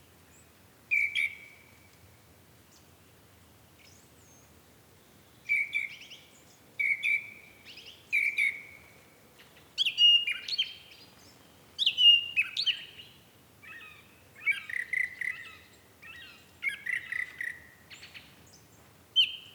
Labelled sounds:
Song Thrush (Turdus philomelos)
- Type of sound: song